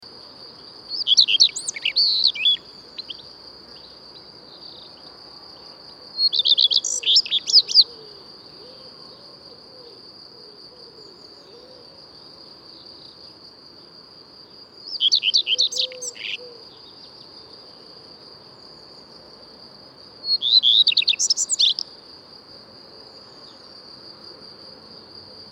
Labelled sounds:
Common Redstart (Phoenicurus phoenicurus)
- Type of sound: song
- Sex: male
- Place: Til-Châtel, Côte-d'Or, Burgundy, France
- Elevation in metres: 260
- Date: 2018-05-18 09:00